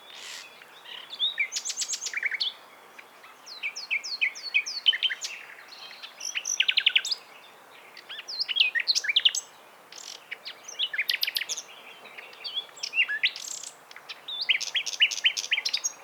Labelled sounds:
Common Nightingale (Luscinia megarhynchos)
- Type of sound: song